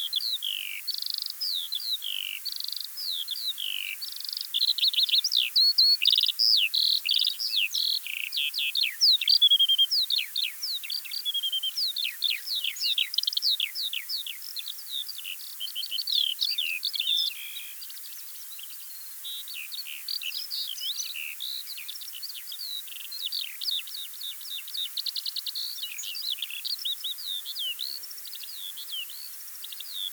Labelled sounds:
Eurasian Skylark (Alauda arvensis)
- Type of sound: song